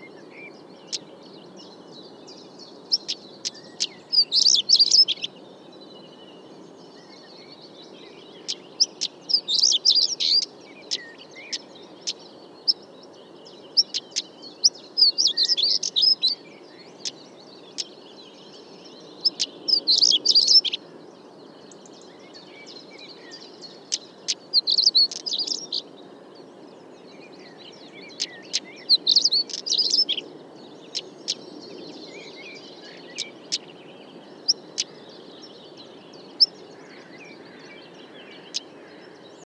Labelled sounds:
European Stonechat (Saxicola rubicola)